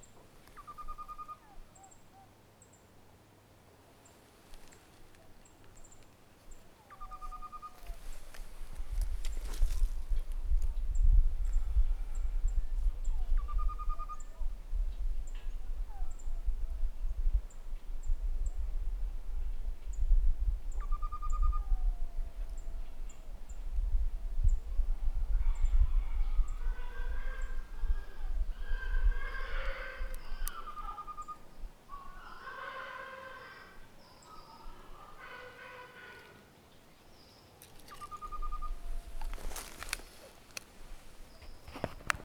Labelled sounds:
Slender-billed Scimitar Babbler (Pomatorhinus superciliaris)
- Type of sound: song